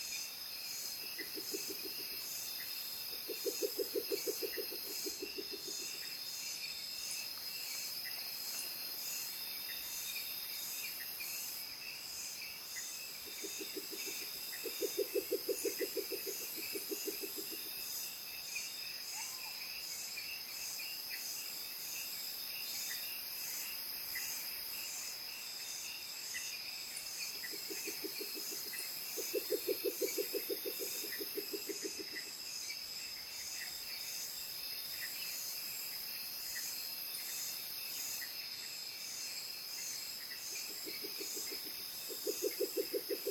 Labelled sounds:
Spectacled Owl (Pulsatrix perspicillata)
- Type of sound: duet, song, Chamado do filhote ao fundo
- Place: Taquaral de Goiás, Taquaral de Goiás, Goiás, Brazil
- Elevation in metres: 750
- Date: 2023-02-27 20:37